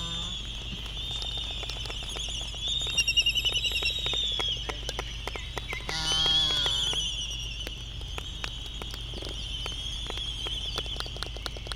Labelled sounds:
Laysan Albatross (Phoebastria immutabilis)